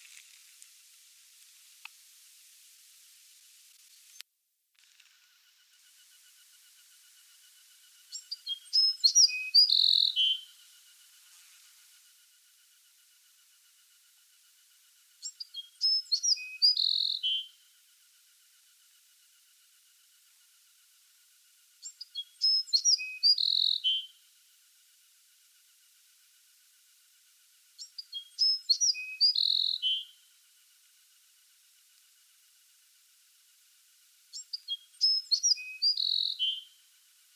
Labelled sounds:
Bewick's Wren (Thryomanes bewickii)
- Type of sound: song